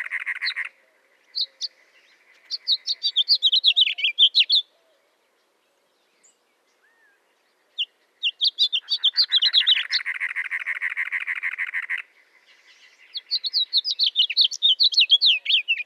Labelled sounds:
Cactus Wren (Campylorhynchus brunneicapillus)
- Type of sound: song